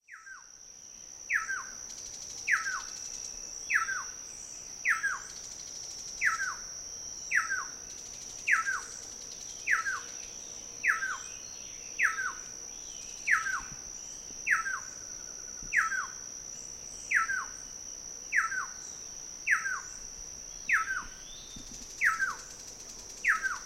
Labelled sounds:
Rosy Thrush-tanager (Rhodinocichla rosea)
- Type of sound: song
- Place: Road to Carra Iguana, El Valle de Antón, Antón, Provincia de Coclé, Panama
- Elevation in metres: 650
- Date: 2018-07-12 08:00
- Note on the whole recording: Male seen very well as vocalising on side of track, c8-10 feet up and easily visible